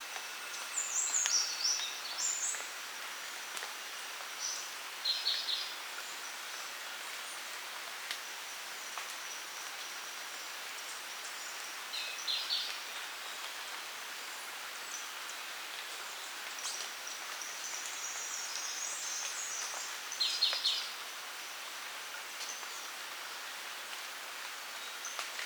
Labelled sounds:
Choco Vireo (Vireo masteri)
- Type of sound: song
- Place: Reserva Natural río Ñambí, Vereda el Barro, Altaquer, Barbacoas, Nariño., Colombia
- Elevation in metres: 1100
- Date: 2014-02-03 07:12